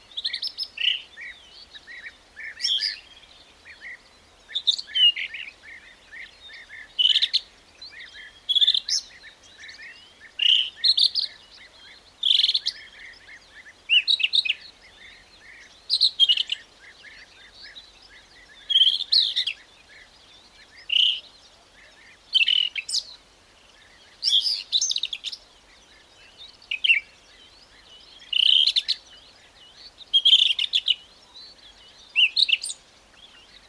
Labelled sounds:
Rufous-tailed Scrub Robin (Cercotrichas galactotes)
- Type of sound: song